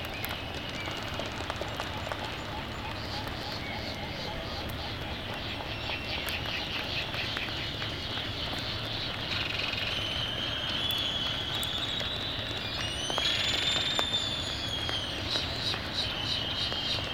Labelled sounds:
Laysan Albatross (Phoebastria immutabilis)